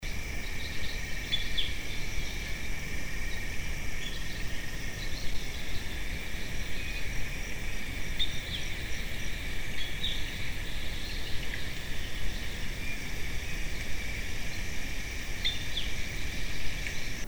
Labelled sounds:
Striolated Manakin (Machaeropterus striolatus)
- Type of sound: call
- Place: Estacion La Pradera (parte alta), Municipio Don Matias, Antioquia, Colombia
- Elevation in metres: 1550
- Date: 2000-06-19 10:00